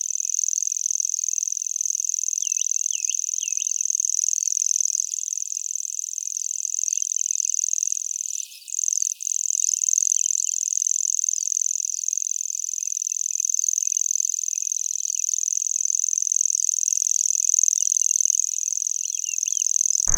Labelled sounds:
Common Grasshopper Warbler (Locustella naevia)
- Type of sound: song